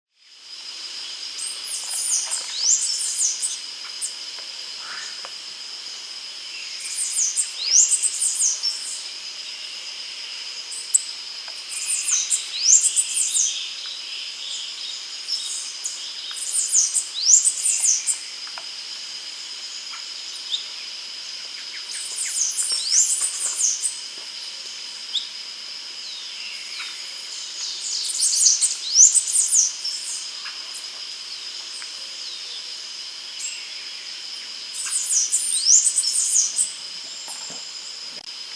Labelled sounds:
Bananaquit (Coereba flaveola)
- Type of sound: song
- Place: Ibagué, Tolima, Colombia
- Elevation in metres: 1200
- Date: 2016-09-16 07:30